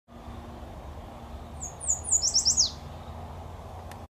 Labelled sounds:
American Yellow Warbler (Setophaga aestiva)
- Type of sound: song
- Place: Macdonald (near Winnipeg), Division No. 11, Manitoba, Canada
- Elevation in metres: 240
- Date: 2017-05-24 11:30